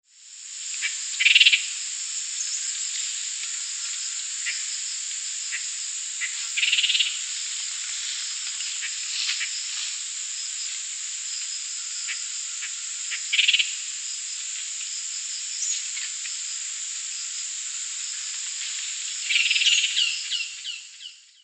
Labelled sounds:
Halmahera Cuckooshrike (Edolisoma parvulum)
- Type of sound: song
- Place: Foli, Halmahera, Indonesia
- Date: 2007-10-04